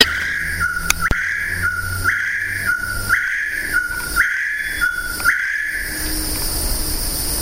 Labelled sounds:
Crimson-headed Partridge (Haematortyx sanguiniceps)
- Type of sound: song
- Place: Silau Silau trail, Mount Kinabalu, Sabah, Borneo, Malaysia
- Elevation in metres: 1600
- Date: 2012-11-12 18:10
- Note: at dusk; only last part of song